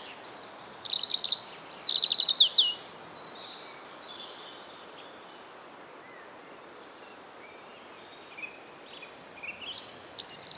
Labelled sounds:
European Robin (Erithacus rubecula)
- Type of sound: song